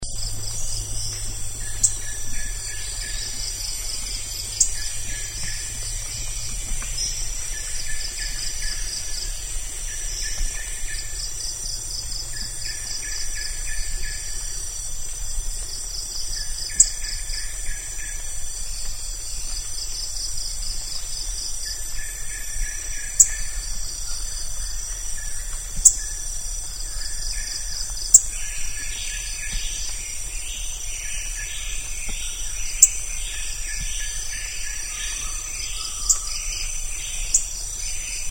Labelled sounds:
Orange-bellied Flowerpecker (Dicaeum trigonostigma)
- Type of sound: call
- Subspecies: trigonostigma
- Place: Johor, Panti Forest Reserve, Bunker Trail, Malaysia
- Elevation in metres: 32
- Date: 2010-10-26 07:07